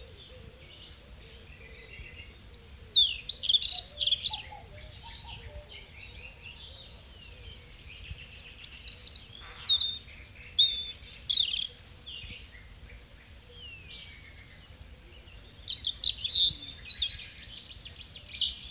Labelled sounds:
European Robin (Erithacus rubecula)
- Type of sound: song